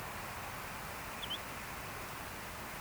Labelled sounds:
Spotted Redshank (Tringa erythropus)
- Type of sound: nocturnal flight call
- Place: Arrondissement d'Arles (near Arles), Bouches-du-Rhone, Provence-Alpes-Côte d'Azur, France
- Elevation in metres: 0
- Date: 2022-04-07 05:00